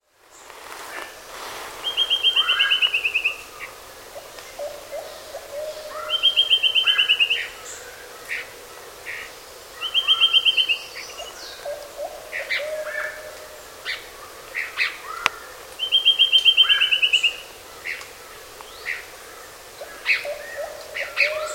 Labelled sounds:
Rufous-backed Antvireo (Dysithamnus xanthopterus)
- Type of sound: call, song
- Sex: female, male
- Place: Nova Veneza, Santa Catarina, Brazil
- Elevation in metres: 800
- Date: 2017-07-29 06:00